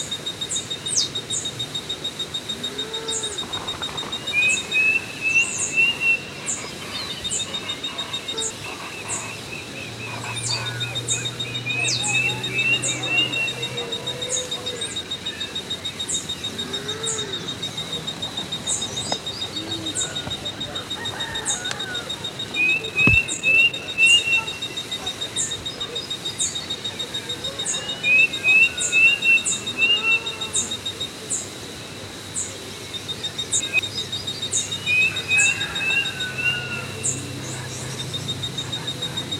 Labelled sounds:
Striped Cuckoo (Tapera naevia)
- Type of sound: song